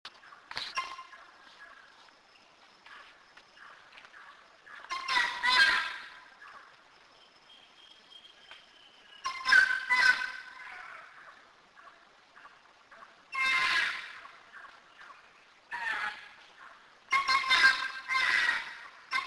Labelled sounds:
Red-throated Caracara (Ibycter americanus)
- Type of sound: song
- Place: Chalalan Lodge, Madidi National Park, La Paz, Bolivia
- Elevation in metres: 370
- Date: 2010-08-03 16:30